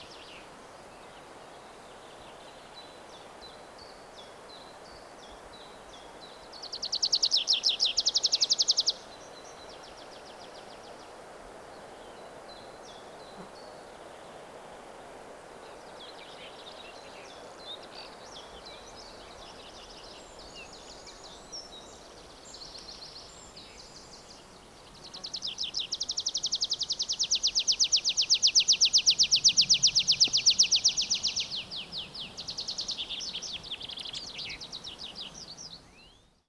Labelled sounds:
Tree Pipit (Anthus trivialis)
- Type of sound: song